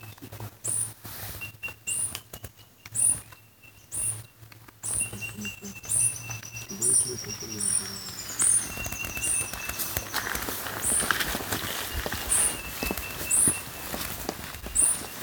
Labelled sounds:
Santa Marta Brushfinch (Atlapetes melanocephalus)
- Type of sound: call
- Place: Santa Marta, Magdalena, Colombia
- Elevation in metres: 2600
- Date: 2016-10-28 06:17